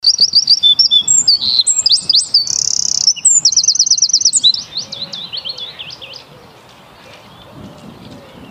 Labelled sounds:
Eurasian Wren (Troglodytes troglodytes)
- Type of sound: song
- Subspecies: troglodytes
- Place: Buytenpark, Zoetermeer, Netherlands
- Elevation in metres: 0
- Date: 2010-04-14 20:09
- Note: bird seen, same bird as 61527, 61528